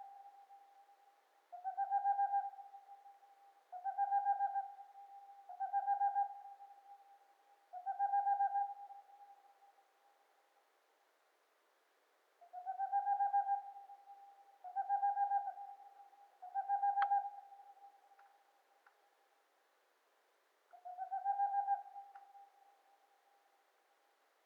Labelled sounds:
Boreal Owl (Aegolius funereus)
- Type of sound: song